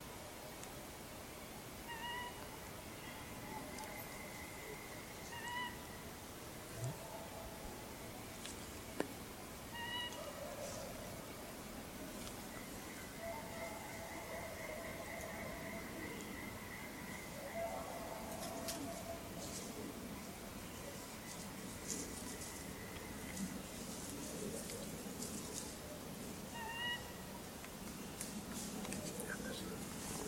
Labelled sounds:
Boreal Owl (Aegolius funereus)
- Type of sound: call
- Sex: male
- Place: Gmina Twardogóra (near Nowa Wieś Goszczańska), Oleśnica County, Lower Silesian Voivodeship, Poland
- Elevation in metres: 130
- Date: 2014-04-06 20:30
- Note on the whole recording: Call of male, reduced noise, intervals between vocalizations not shortened Habitat: pine forest